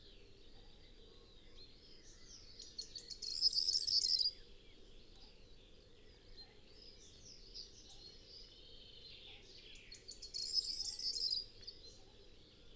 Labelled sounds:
Corn Bunting (Emberiza calandra)
- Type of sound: song
- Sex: male
- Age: adult
- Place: Ryedale District, (near Helperthorpe), North Yorkshire, England, United Kingdom
- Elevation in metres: 90
- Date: 2019-06-07 04:55